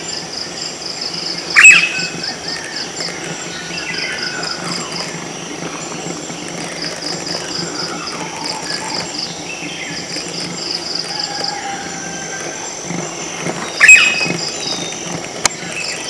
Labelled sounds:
Andaman Woodpecker (Dryocopus hodgei)
- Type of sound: call
- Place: Shyam Nagar, North Andaman Islands India, India
- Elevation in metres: 10
- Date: 2022-03-19 05:28